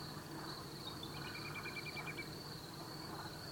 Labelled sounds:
Little Grebe (Tachybaptus ruficollis)
- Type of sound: flight call, nocturnal flight call
- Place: Coudray, Mayenne, Pays de la Loire, France
- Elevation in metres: 70
- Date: 2021-06-06 01:00